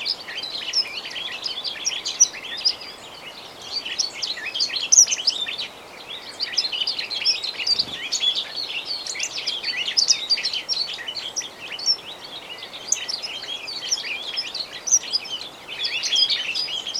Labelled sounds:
Rustic Bunting (Emberiza rustica)
- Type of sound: song